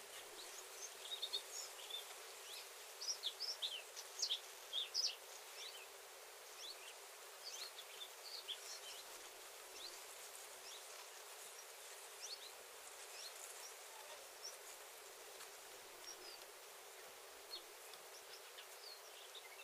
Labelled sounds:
Bluethroat (Luscinia svecica)
- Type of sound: subsong